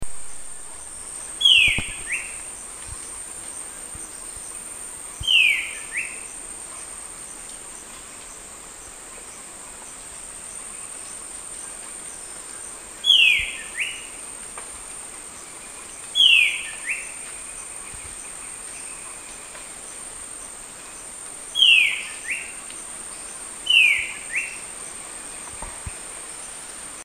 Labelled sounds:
Varzea Schiffornis (Schiffornis major)
- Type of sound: song
- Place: Manu Wildlife Center, Peru
- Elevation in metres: 250
- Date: 2010-08-01